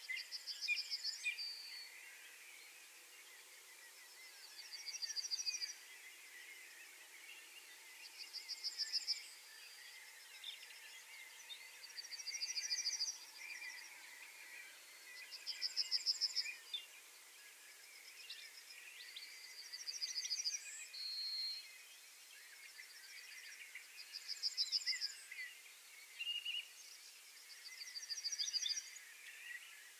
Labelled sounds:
Yellowhammer (Emberiza citrinella)
- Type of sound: song